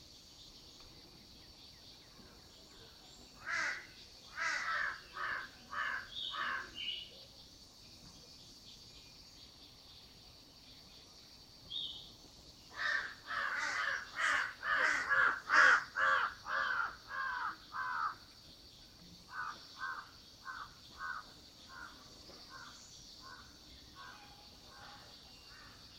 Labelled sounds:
Large-billed Crow (Corvus macrorhynchos)
- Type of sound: call